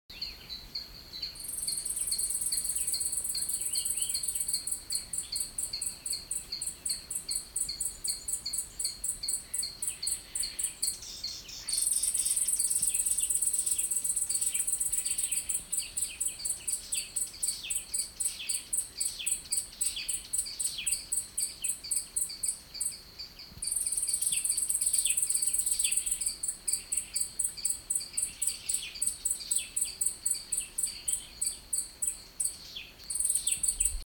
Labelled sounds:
Forest Fody (Foudia omissa)
- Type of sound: call
- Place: Vohiparara Section, Ranomafana National Park, Madagascar
- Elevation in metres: 1100
- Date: 2021-01-14 08:25